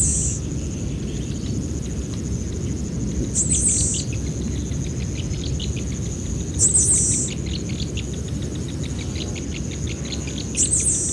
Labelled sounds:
Crimson-breasted Finch (Rhodospingus cruentus)
- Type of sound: song